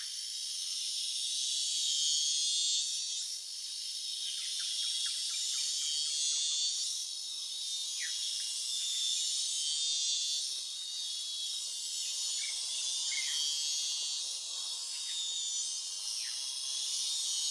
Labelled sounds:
Masked Laughingthrush (Pterorhinus perspicillatus)
- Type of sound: call